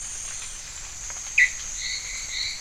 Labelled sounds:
Black-chested Tyrant (Taeniotriccus andrei)
- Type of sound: call
- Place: Carajás, Salobo area, Pará, Brazil
- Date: 2005-01-14 16:00
- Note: ID certainty 100%. (Archiv. tape 354 side A track 38 seq. A)